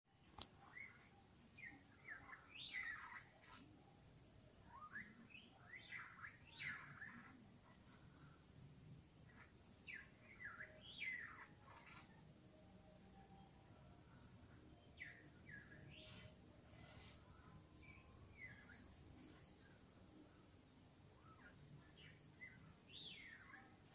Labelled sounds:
Satin Bowerbird (Ptilonorhynchus violaceus)
- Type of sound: song
- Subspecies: violaceus
- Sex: male
- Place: Faulconbridge, Blue Mountains City Council, New South Wales, Australia
- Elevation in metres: 480
- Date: 2018-10-09 07:33